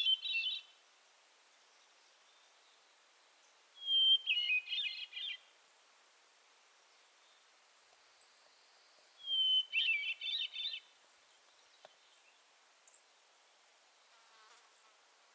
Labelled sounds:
Hermit Thrush (Catharus guttatus)
- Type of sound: song